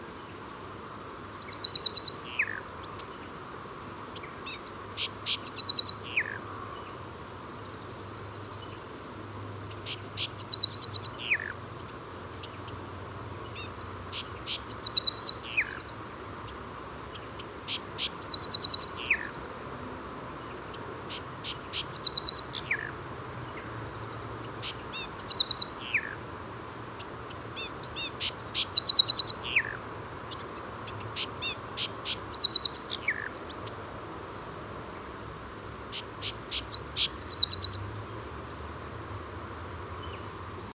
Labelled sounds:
Brown Thornbill (Acanthiza pusilla)
- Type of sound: song